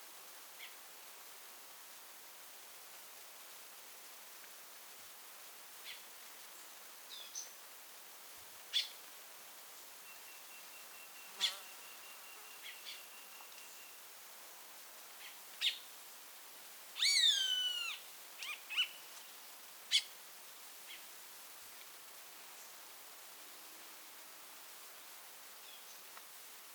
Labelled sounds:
Roadside Hawk (Rupornis magnirostris)
- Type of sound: song